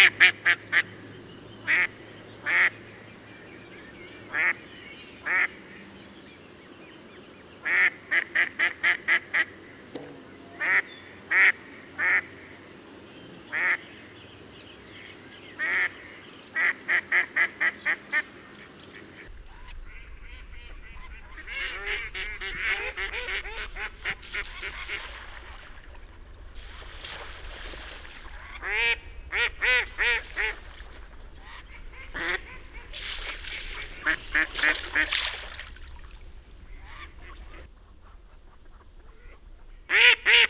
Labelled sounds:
Mallard (Anas platyrhynchos)
- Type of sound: call